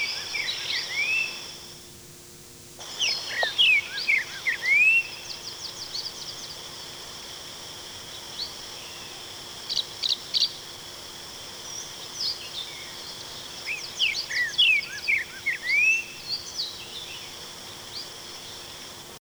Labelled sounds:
Streaked Saltator (Saltator striatipectus)
- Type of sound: song